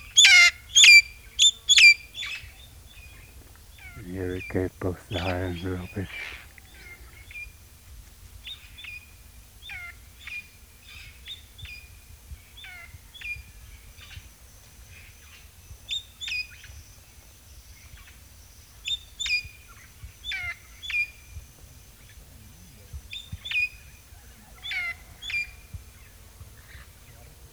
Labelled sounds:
Red-lored Amazon (Amazona autumnalis)
- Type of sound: call